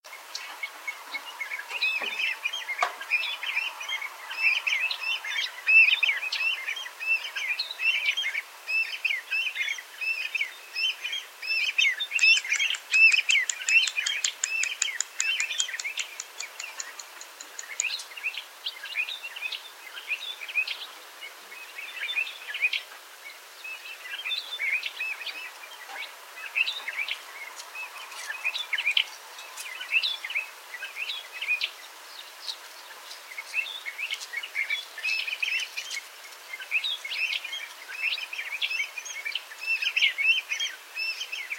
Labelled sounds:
Red-winged Francolin (Scleroptila levaillantii)
- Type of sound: call, song
- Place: Igumbilo Ranch, Makete, Njombe, Mbeya Region, Tanzania
- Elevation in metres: 2600
- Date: 2018-12-25 17:00